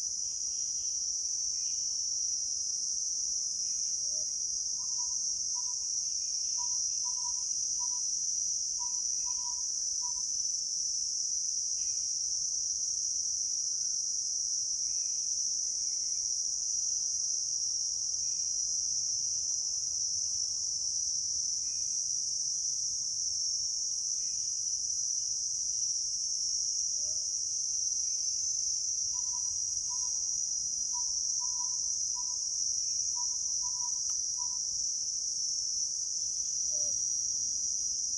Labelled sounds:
Collared Owlet (Taenioptynx brodiei)